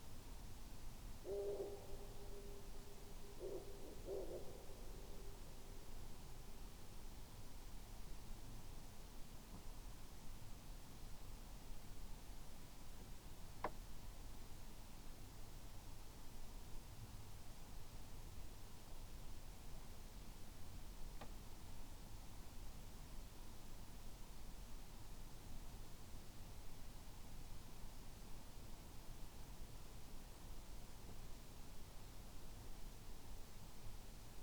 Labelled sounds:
Ural Owl (Strix uralensis)
- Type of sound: song
- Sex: female
- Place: Upplanda, Heby, Uppland, Sweden
- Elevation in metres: 50
- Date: 2024-03-12 23:18
- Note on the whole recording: SNR 28dB(ISO/ITU)